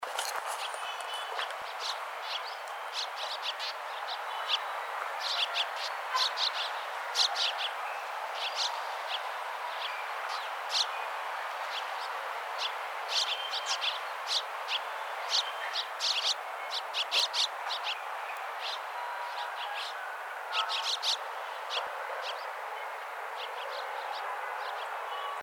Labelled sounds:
Chestnut-collared Swallow (Petrochelidon rufocollaris)
- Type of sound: flight call
- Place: Lambayeque, Lambayeque dept., Peru
- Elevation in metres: 20
- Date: 2010-06-16 17:00